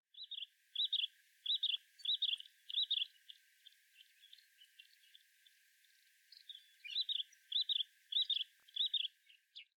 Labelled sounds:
Long-billed Crombec (Sylvietta rufescens)
- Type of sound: call
- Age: adult
- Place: City of Matlosana (near Klerksdorp), Southern DC, North West, South Africa
- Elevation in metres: 1400
- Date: 2020-09-19 08:30
- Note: Calling from thorn tree while foraging